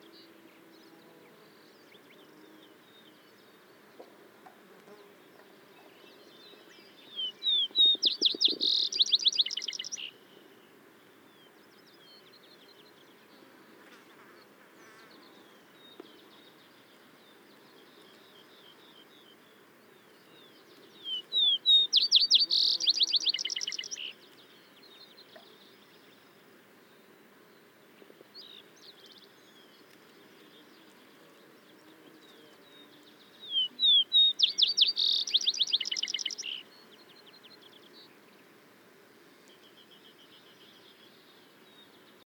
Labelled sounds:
Vesper Sparrow (Pooecetes gramineus)
- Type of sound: song